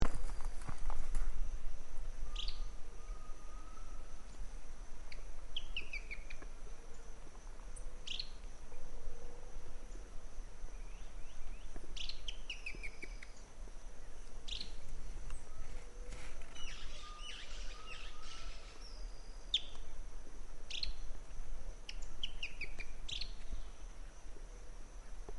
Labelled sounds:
Pearly-vented Tody-Tyrant (Hemitriccus margaritaceiventer)
- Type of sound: song
- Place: Pantanal Wildlife Center, MT, Brazil
- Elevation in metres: 110
- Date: 2011-09-01 17:07
- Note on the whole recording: Extended cut of typical, natural song. Some minor handling noise. Habitat is tropical deciduous woodland in dry season